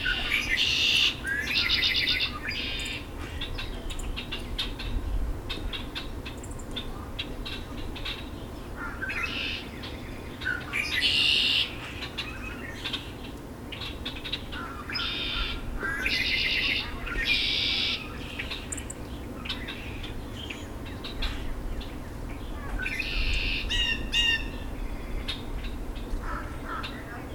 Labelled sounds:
Red-winged Blackbird (Agelaius phoeniceus)